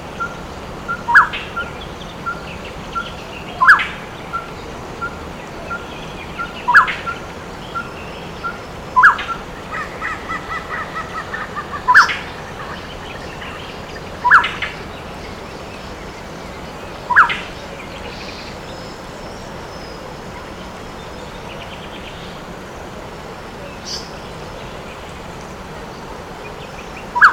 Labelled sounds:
Yellow-crowned Gonolek (Laniarius barbarus)
- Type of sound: song